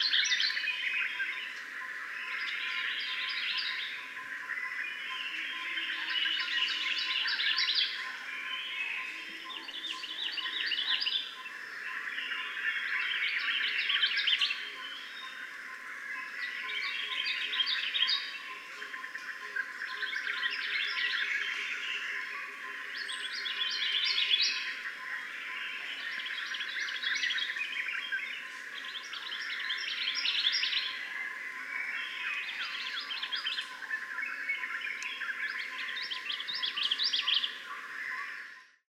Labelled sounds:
Laura's Woodland Warbler (Phylloscopus laurae)
- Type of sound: song